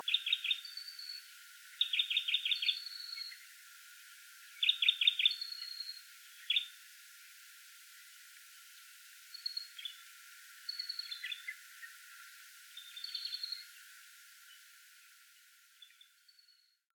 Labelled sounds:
Bar-throated Apalis (Apalis thoracica)
- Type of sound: call
- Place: City of Matlosana (near Klerksdorp), Southern DC, North West, South Africa
- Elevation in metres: 1300
- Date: 2021-05-04 08:30